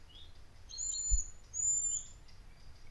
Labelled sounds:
Eurasian Pygmy Owl (Glaucidium passerinum)
- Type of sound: begging call
- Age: juvenile
- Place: Neustadt bei Coburg, Oberfranken, Bayern, Germany
- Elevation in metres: 340
- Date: 2021-07-23 17:00